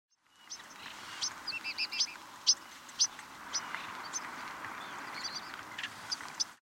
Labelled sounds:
White-rumped Snowfinch (Onychostruthus taczanowskii)
- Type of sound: call
- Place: Chuma'er river plains, Qinghai, China
- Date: 2019-07-16 11:00